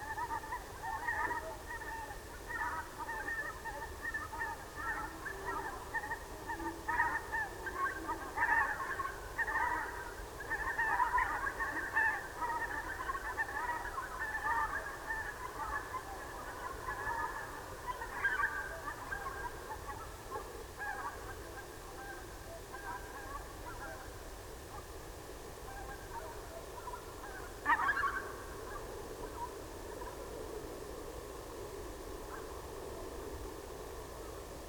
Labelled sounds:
Greater White-fronted Goose (Anser albifrons)